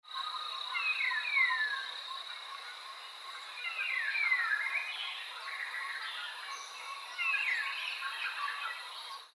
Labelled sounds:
Honeyguide Greenbul (Baeopogon indicator)
- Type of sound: song
- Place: Buhoma, Bwindi Impenetrable Forest, Uganda
- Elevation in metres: 1500
- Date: 2015-03-02 07:32